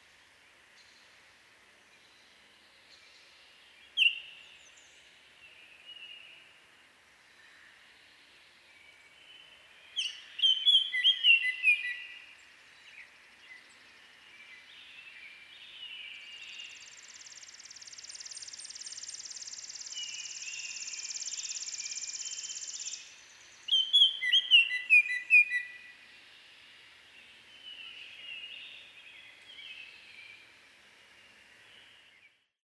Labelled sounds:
Baltimore Oriole (Icterus galbula)
- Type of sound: song